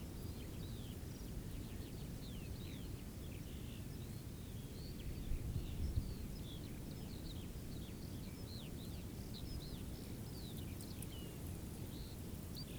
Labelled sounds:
Eurasian Skylark (Alauda arvensis)
- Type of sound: song